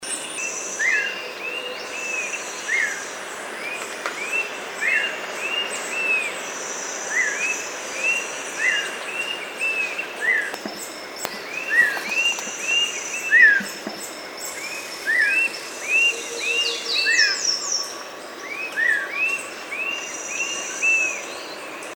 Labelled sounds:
Large-headed Flatbill (Ramphotrigon megacephalum)
- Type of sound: song
- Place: Parque do Zizo, Sao Paulo state, Brazil
- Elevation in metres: 700
- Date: 2006-11-07 05:54